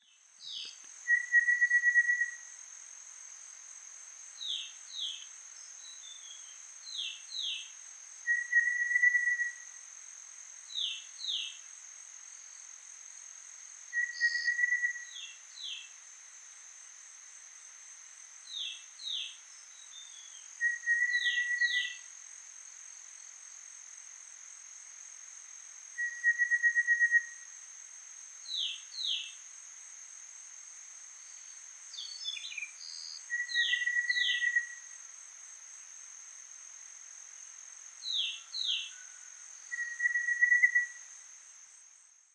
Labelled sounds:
Rufous-capped Babbler (Cyanoderma ruficeps)
- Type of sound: song
- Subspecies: davidi
- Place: Phonsavan, Xiangkhouang, Laos
- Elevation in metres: 1200
- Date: 2020-06-26 07:30